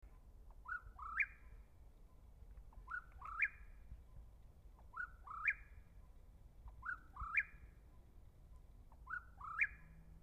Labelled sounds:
Mexican Whip-poor-will (Antrostomus arizonae)
- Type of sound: song
- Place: Desierto de los Leones, Mexico
- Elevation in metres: 2700
- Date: 2006-01-31 20:00